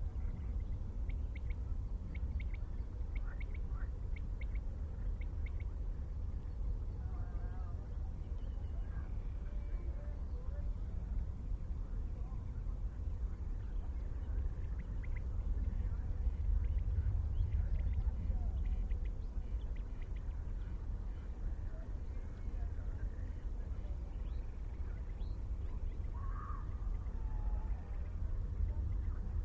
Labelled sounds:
Corn Crake (Crex crex)
- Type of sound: song